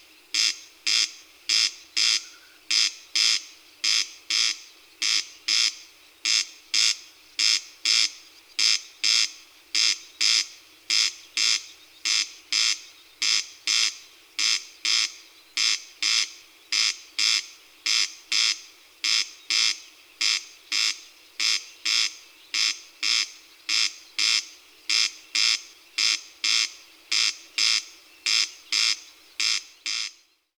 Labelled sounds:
Corn Crake (Crex crex)
- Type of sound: song